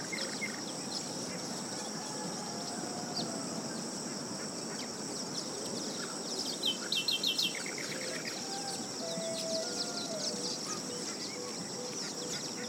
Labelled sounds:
Lesser Swamp Warbler (Acrocephalus gracilirostris)
- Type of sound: song